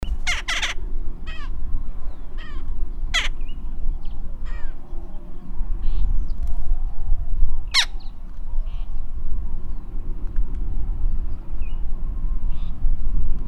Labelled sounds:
Stresemann's Bushcrow (Zavattariornis stresemanni)
- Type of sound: call
- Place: Soda Plain, Ethiopia
- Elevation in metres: 1500
- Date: 2012-11-19 07:15